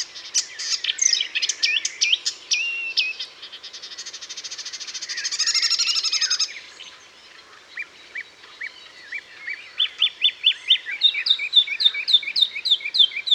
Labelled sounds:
Marsh Warbler (Acrocephalus palustris)
- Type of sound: song